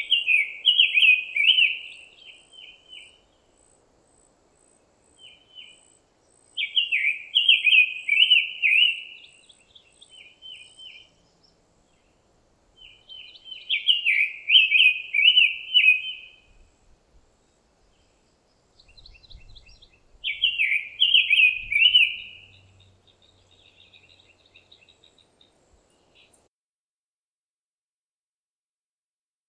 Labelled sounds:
Summer Tanager (Piranga rubra)
- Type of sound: song